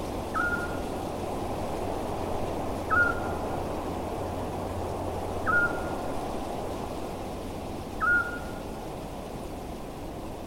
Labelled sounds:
Eurasian Scops Owl (Otus scops)
- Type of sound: song